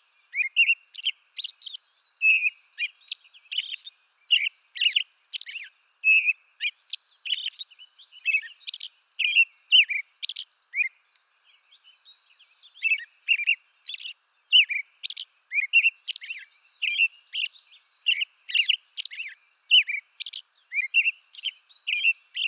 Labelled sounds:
American Robin (Turdus migratorius)
- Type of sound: song